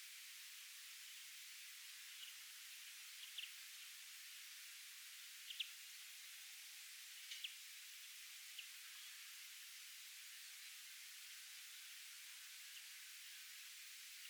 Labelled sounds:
European Greenfinch (Chloris chloris)
- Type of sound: nocturnal flight call
- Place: Overijse Kerkstraat (near Overijse), Vlaams-Brabant, Vlaanderen, Belgium
- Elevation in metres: 50
- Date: 2021-03-26 03:30